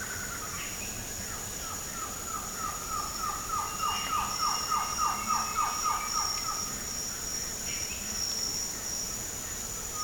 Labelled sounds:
Green-backed Trogon (Trogon viridis)